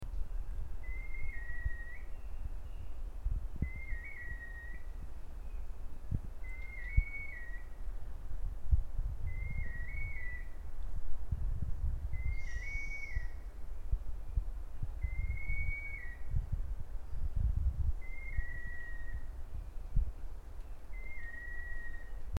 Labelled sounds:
Bicolored Antpitta (Grallaria rufocinerea)
- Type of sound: song
- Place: R. N. Rio Blanco, Caldas, Colombia
- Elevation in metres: 2800
- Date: 2008-02-10 17:50